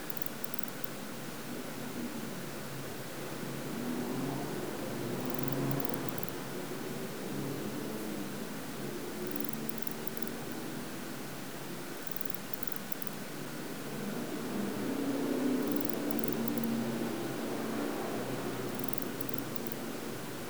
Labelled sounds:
Alpine Saw Bush-cricket (Barbitistes obtusus)
- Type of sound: calling song
- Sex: male
- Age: adult
- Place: Trentino, Mt. Pasubio, Italy
- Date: 1980-09-30
- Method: studio recording
- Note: Filename: baob8008_250.wav; light: position-detection lamp; tape no.: R80-7; singt in geschlossenem Plastikroehrchen; oder CH0860